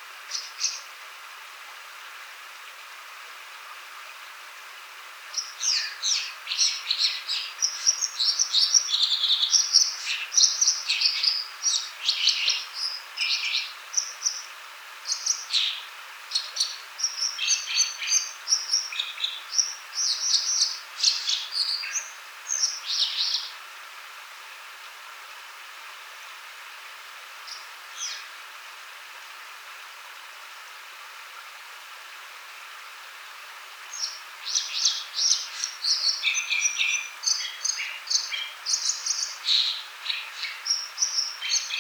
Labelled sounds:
White-throated Dipper (Cinclus cinclus)